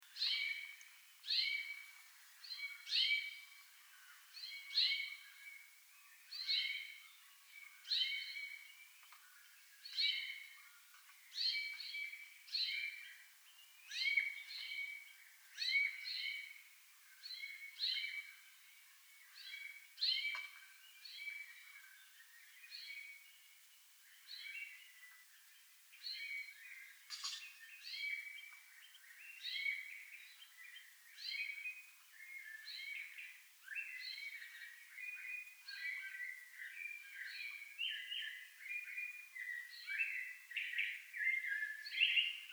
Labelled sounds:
White-throated Thrush (Turdus assimilis)
- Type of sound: call, song
- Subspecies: lygrus
- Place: Reserva Ecológica Sierra de San Juan--La Noria, Nayarit, Mexico
- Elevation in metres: 1500
- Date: 2019-04-25 19:38
- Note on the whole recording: calls and then vesper song after 0:32